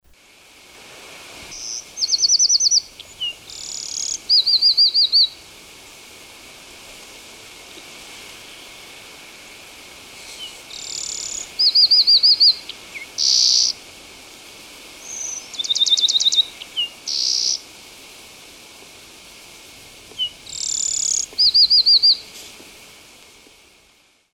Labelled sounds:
Grass Wren (Cistothorus platensis)
- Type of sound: song
- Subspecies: aequatorialis
- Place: Cotopaxi: Hacienda La Ciénaga, Ecuador
- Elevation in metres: 2990